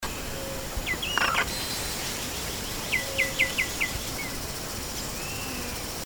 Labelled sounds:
White-winged Becard (Pachyramphus polychopterus)
- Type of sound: song
- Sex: male
- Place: Puerto Lopez, Meta, Colombia
- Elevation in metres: 170
- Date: 2013-03-04 10:30